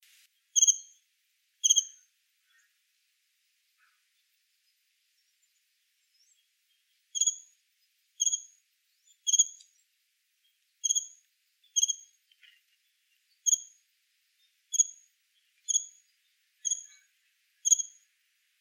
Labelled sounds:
Dark-backed Sibia (Heterophasia melanoleuca)
- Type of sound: call
- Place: Doi Inthanon National Park, Chiang Mai, Thailand
- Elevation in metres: 1600
- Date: 2015-02-23 08:30